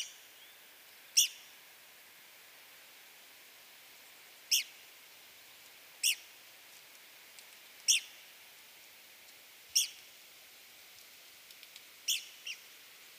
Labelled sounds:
Red-cockaded Woodpecker (Leuconotopicus borealis)